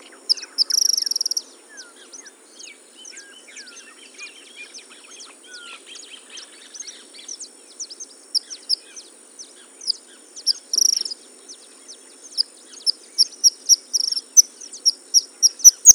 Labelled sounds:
White-throated Kingbird (Tyrannus albogularis)